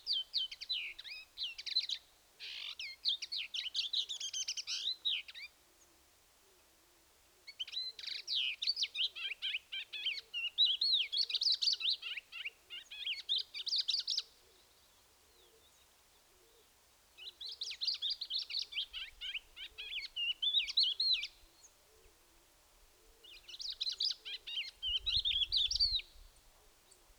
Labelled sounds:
Thekla's Lark (Galerida theklae)
- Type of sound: song